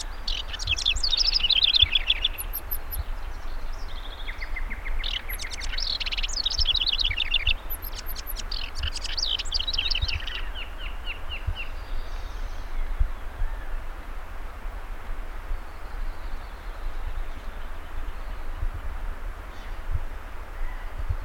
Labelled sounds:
House Wren (Troglodytes aedon)
- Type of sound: song